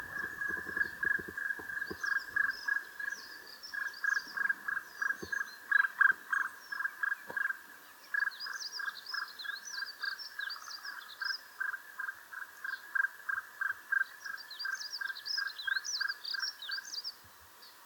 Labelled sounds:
Black Woodpecker (Dryocopus martius)
- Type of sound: flight call
- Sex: male
- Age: adult
- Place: Tjele, Viborg Municipality, Central Denmark Region, Denmark
- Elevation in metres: 40
- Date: 2021-04-03 09:57